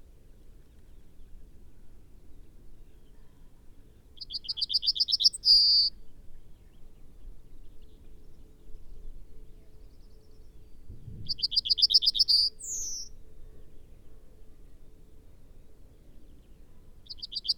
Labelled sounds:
Yellowhammer (Emberiza citrinella)
- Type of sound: song